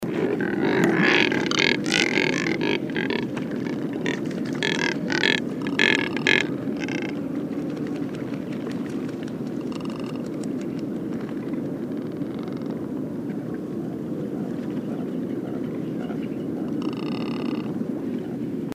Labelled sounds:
Neotropic Cormorant (Nannopterum brasilianum)
- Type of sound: call
- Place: Pantanos de Villa, Lima, Peru
- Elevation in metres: 0
- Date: 2009-11-29 11:00